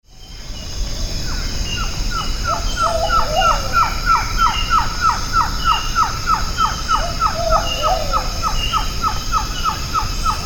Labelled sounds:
Green-backed Trogon (Trogon viridis)
- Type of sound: song
- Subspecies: viridis
- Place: Madre Selva, Loreto, Peru
- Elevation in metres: 100
- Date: 2009-05-02 5:55
- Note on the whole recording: Female responded aggressively to playback; bird not seen singing